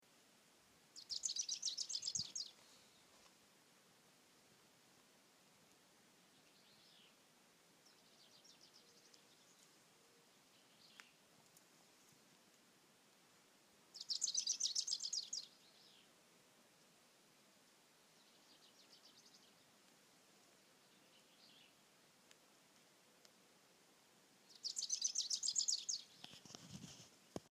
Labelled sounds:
Rufous-crowned Sparrow (Aimophila ruficeps)
- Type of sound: song
- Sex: male
- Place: Florida Canyon, United States
- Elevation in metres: 1300
- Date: 2015-06-04 08:00
- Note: This bird was singing from a snag about 12ft off the ground and about 20ft from me. Temps were about 75f and sunny